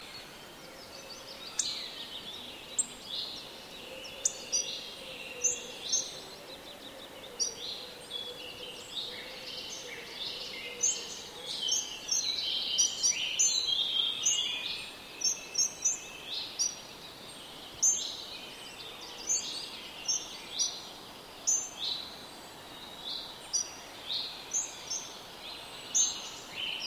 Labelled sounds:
Hawfinch (Coccothraustes coccothraustes)
- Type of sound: call, song
- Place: Winterswijk, Winterswijk, Gelderland, Netherlands
- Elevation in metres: 40
- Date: 2017-04-16 07:00